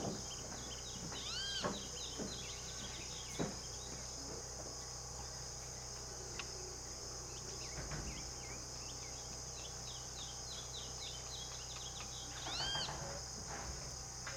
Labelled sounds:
Olive-crowned Yellowthroat (Geothlypis semiflava)
- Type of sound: song